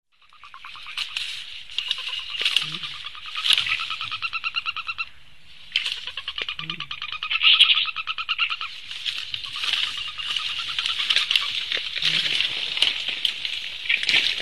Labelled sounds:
Eurasian Bittern (Botaurus stellaris)
- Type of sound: alarm call
- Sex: female
- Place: Pūre parish, Tukums Municipality, Latvia
- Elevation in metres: 50
- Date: 2016-05-22 13:56
- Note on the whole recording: Breeding female disturbed by cow(?) Recorded from webcam Bittern (Lielais dumpis), Tukums district, Pure parish, Latvia